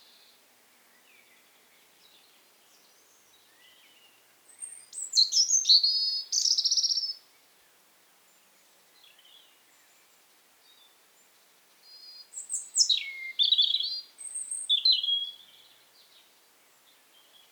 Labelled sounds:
European Robin (Erithacus rubecula)
- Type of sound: song